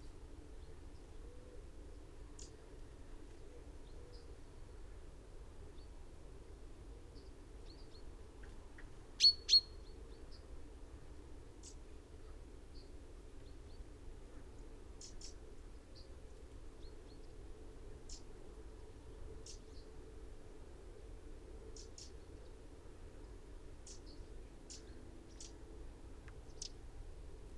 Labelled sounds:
Common Chaffinch (Fringilla coelebs)